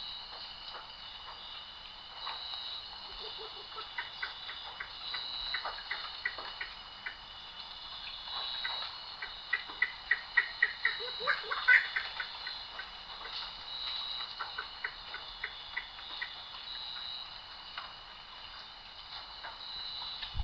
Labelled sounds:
Blue-throated Toucanet (Aulacorhynchus caeruleogularis)
- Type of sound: call